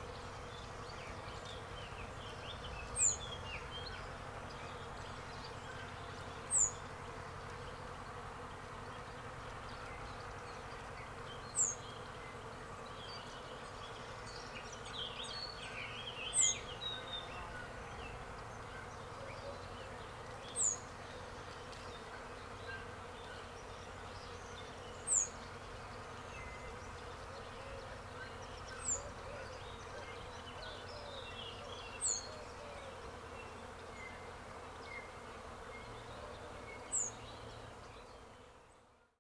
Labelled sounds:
Cirl Bunting (Emberiza cirlus)
- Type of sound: call